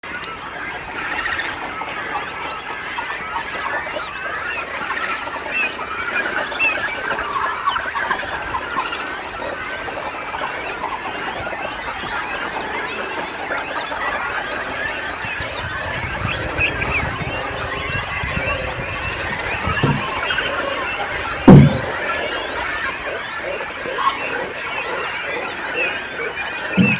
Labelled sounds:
White-breasted Cormorant (Phalacrocorax lucidus)
- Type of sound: begging call, call
- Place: Crescent Island, Lake Naivasha, Nakuru County, Kenya
- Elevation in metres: 1900
- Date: 2022-08-29 08:55
- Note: Large colony in dead fever trees (Vachellia xanthophloea). Bright, sunny morning, no wind. Recording from video using Canon 90D camera, extracted using Pazera, otherwise unmodified